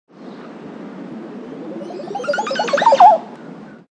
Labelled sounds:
Montezuma Oropendola (Psarocolius montezuma)
- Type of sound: song
- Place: Calakmul, Campeche, Mexico